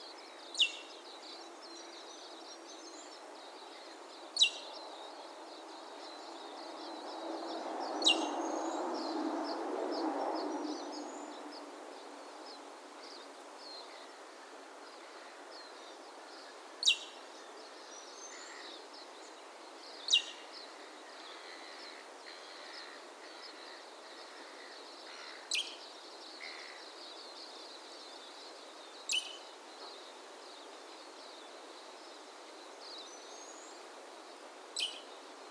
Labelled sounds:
Crescent Honeyeater (Phylidonyris pyrrhopterus)
- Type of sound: call